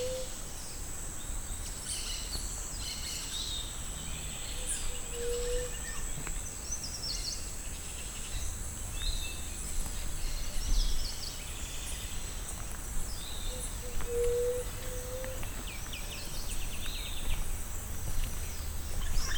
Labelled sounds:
White-tipped Dove (Leptotila verreauxi)
- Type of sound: song